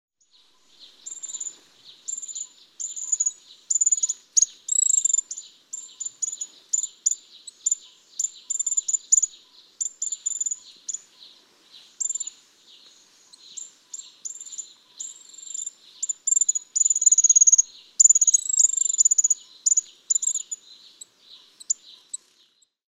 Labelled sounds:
Black-faced Warbler (Abroscopus schisticeps)
- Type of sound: song
- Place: Chopta, Kedarnath NP, Uttarakhand, India
- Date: 2019-04-18 10:00